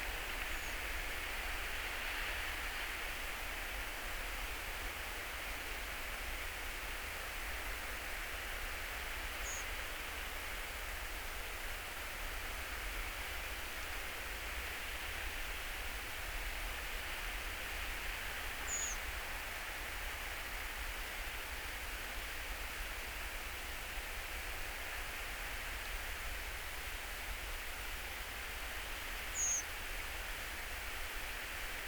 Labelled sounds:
Redwing (Turdus iliacus)
- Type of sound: call, flight call
- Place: Armorique Natural Regional Park (near Ouessant), Finistère, Bretagne, France
- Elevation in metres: 30
- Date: 2021-11-11 08:00